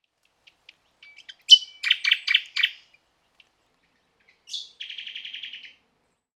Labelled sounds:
Brown Honeyeater (Lichmera indistincta)
- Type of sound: song
- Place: Kooragang, New South Wales, Australia
- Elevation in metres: 0
- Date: 2015-10-18 16:00